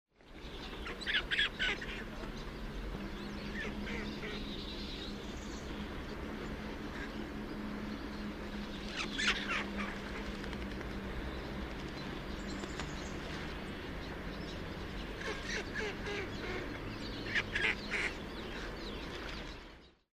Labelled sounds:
Red-billed Teal (Anas erythrorhyncha)
- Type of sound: call
- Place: Tsarasaotra park, Antananarivo, Madagascar
- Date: 2012-10-15 11:00